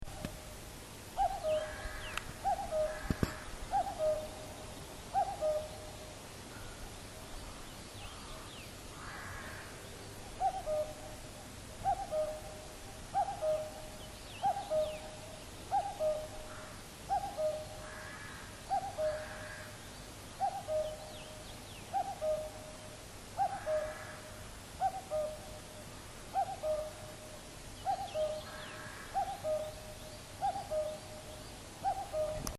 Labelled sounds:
Common Cuckoo (Cuculus canorus)
- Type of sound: song
- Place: Penzhinsky District, Kamchatka Krai, Russian Federation
- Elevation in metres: 360
- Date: 2010-06-01 08:00